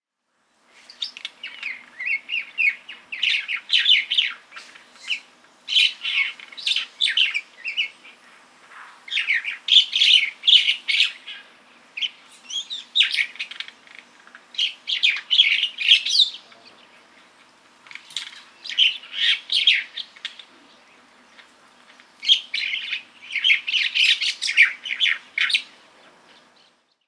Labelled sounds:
Jungle Myna (Acridotheres fuscus)
- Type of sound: song
- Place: Sabeto Road, Western Division, Fiji
- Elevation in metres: 30
- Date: 2017-04-27 07:00